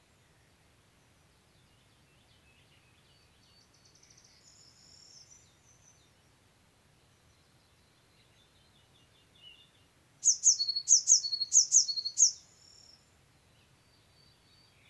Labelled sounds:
Eurasian Blue Tit (Cyanistes caeruleus)
- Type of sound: call